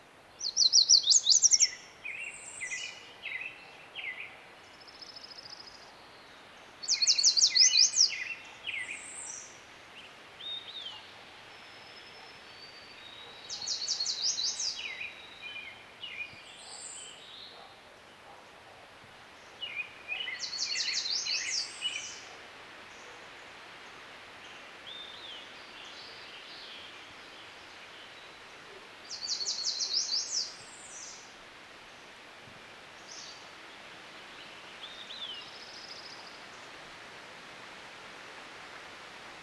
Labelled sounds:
American Yellow Warbler (Setophaga aestiva)
- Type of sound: song
- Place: Domano Park, Canada
- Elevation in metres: 600
- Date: 2022-06-12 06:00